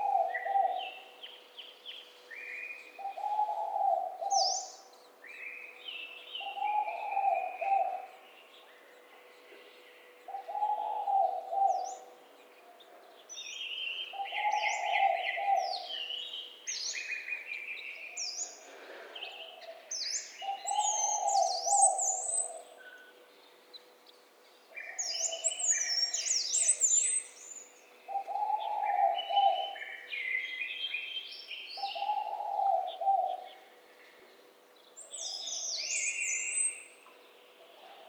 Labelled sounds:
Yellow-browed Warbler (Phylloscopus inornatus)